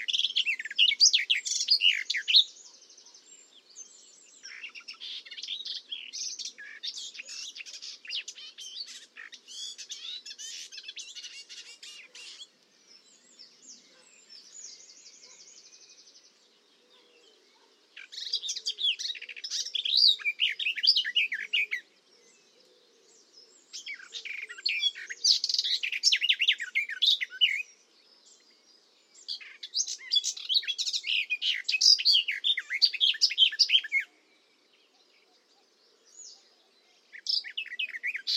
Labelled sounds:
Garden Warbler (Sylvia borin)
- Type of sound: song